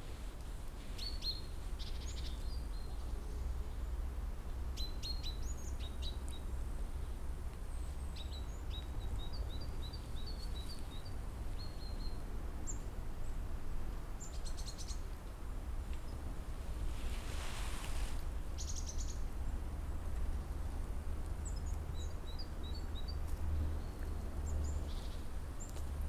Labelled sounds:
Great Tit (Parus major)
- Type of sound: call